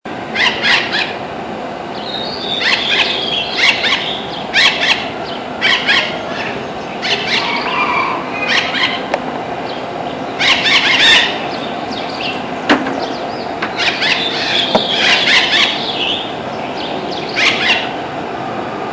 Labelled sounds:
Red-shouldered Macaw (Diopsittaca nobilis)
- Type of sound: song
- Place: Sancho, Recife, Pernambuco, Brazil
- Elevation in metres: 50
- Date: 2004-06-06 06:50
- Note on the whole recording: group of seven individuals perched in a tree, among two buildings. Passerina brissoni in cage